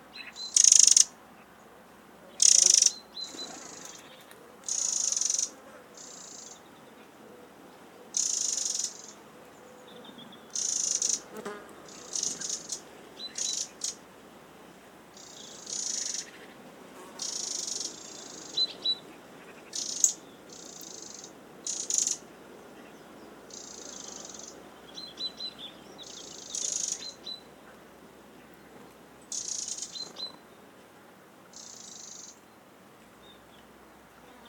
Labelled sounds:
Eurasian Wren (Troglodytes troglodytes)
- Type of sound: alarm call